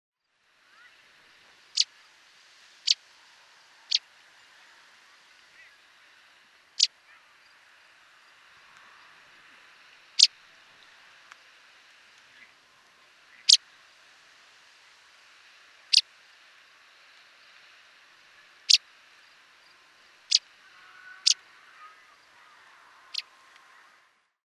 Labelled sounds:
African Pipit (Anthus cinnamomeus)
- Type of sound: call
- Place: Gefersa reservoir, Addis Ababa, Ethiopia
- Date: 2015-11-29 15:00